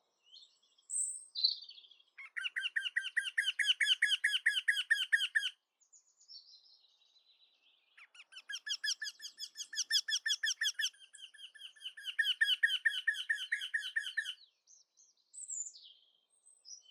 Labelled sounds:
Eurasian Wryneck (Jynx torquilla)